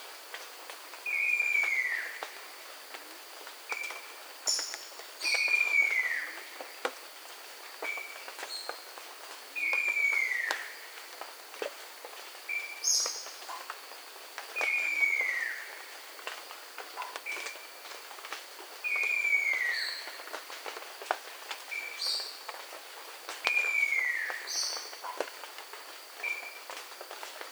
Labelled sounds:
Great Eared Nightjar (Lyncornis macrotis)
- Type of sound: flight call